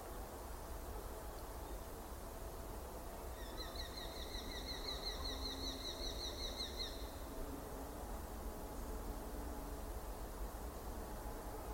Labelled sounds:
Common Kestrel (Falco tinnunculus)
- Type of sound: flight call